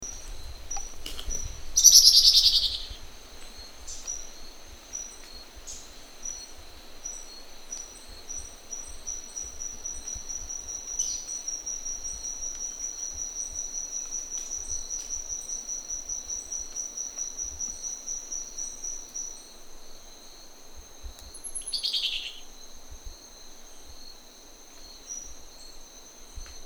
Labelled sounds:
Olivaceous Flatbill (Rhynchocyclus olivaceus)
- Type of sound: song
- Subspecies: olivaceus
- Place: Porto Seguro, Bahia, Brazil
- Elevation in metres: 80
- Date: 2012-05-10 06:00
- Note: FNJV 29823 - Casa da Floresta